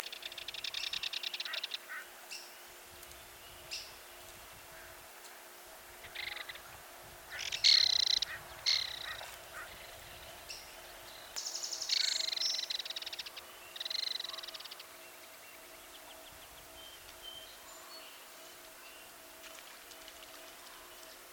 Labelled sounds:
Belted Kingfisher (Megaceryle alcyon)
- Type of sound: call, flight call
- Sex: male
- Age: adult
- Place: Quilcene, Jefferson County, Washington, United States
- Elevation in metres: 0
- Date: 2020-07-13 20:15
- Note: Habitat tidal mudflat. At the time of recording the tide was out with no water on the mudflat save for tarboo creak spilling out onto the flat